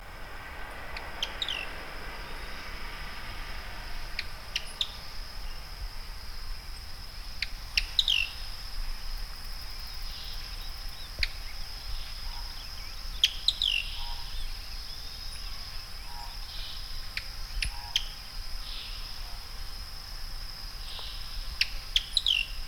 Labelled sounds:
Pearly-vented Tody-Tyrant (Hemitriccus margaritaceiventer)
- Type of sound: song
- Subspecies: margaritaceiventer
- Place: Comarapa, Santa Cruz, Bolivia
- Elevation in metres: 1700
- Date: 1994-12-22
- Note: ID certainty 100%. (Archiv. tape 26 side A track 20 seq. A)